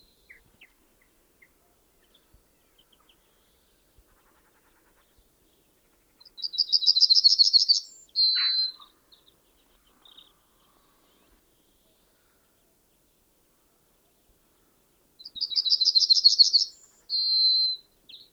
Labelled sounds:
Yellowhammer (Emberiza citrinella)
- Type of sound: song